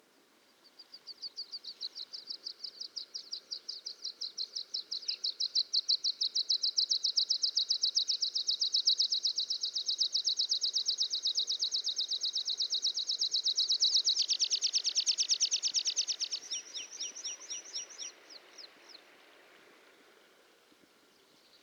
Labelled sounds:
Water Pipit (Anthus spinoletta)
- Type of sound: song
- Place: Le Reposoir, Haute-Savoie, Auvergne-Rhône-Alpes, France
- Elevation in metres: 2100
- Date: 2020-06-08 7:00